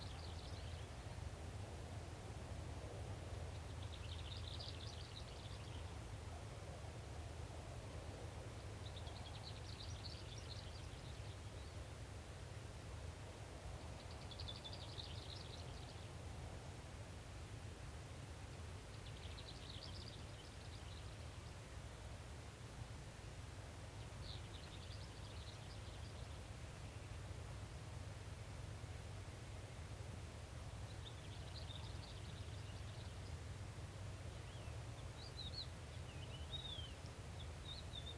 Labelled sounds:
Mediterranean Short-toed Lark (Alaudala rufescens)
- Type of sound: song